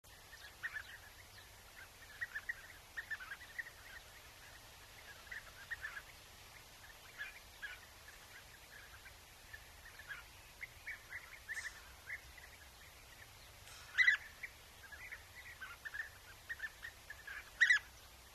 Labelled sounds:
European Bee-eater (Merops apiaster)
- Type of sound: call, flight call
- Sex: female, male
- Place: espartinas, sevilla, andalucía, Spain
- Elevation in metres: 140
- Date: 2017-05-14
- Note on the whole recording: Parte 8 de 12. Colonia de abejarucos en un talud arenoso al pie de una alambrada la cual utilizan las aves para procesar las abejas que capturan y extraer el aguijón. En el momento de la grabación las aves estaban pleno proceso de cortejo